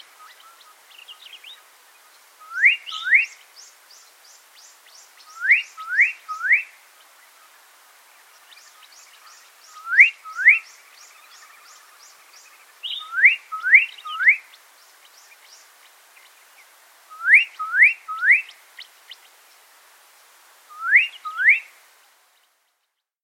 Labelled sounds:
Olive Bushshrike (Chlorophoneus olivaceus)
- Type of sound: song